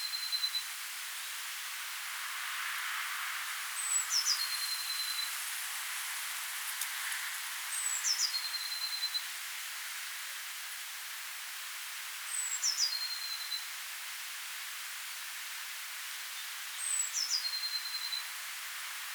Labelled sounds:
Eurasian Blue Tit (Cyanistes caeruleus)
- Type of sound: song